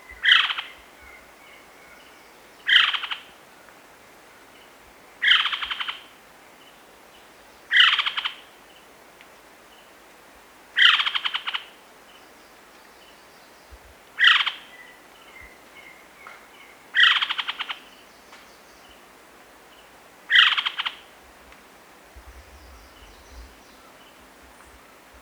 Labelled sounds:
Masked Trogon (Trogon personatus)
- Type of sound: call